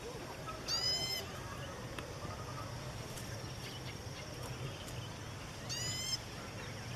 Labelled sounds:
Grey-backed Camaroptera (Camaroptera brevicaudata)
- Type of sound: song
- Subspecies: brevicaudata
- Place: N'dorola, Kenedougou, Hauts-Bassins, Burkina Faso
- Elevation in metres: 340
- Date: 2018-11-21 06:45